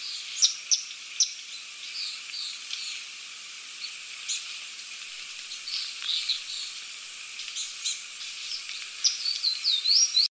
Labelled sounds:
Golden-crowned Warbler (Basileuterus culicivorus)
- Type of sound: song